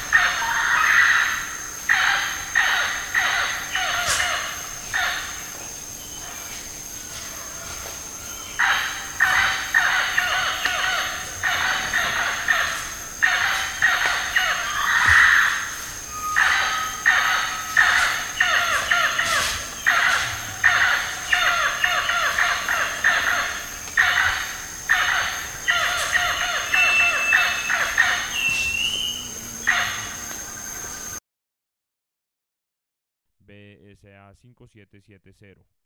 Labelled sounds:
Southern Mealy Amazon (Amazona farinosa)